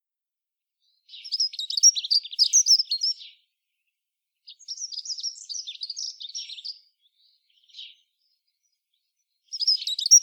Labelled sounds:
Dunnock (Prunella modularis)
- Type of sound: song
- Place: Essen-Fischlaken, Ruhrgebiet, Nordrhein-Westfalen, Germany
- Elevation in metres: 130
- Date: 2016-03-12 06:58